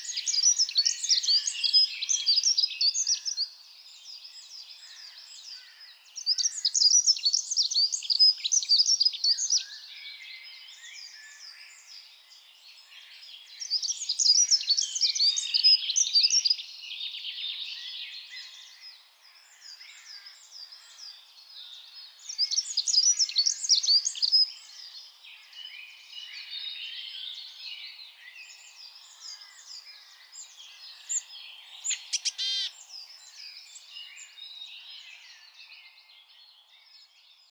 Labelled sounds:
Dunnock (Prunella modularis)
- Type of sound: song